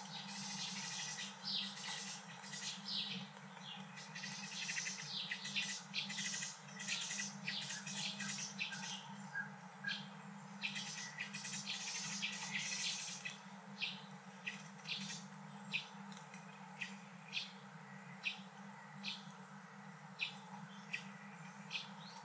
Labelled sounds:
Eurasian Tree Sparrow (Passer montanus)